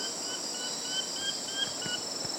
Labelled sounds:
Eurasian Hobby (Falco subbuteo)
- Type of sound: call
- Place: Gunsan, Jeollabuk-do, South Korea
- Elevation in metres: 20
- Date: 2020-09-17 16:30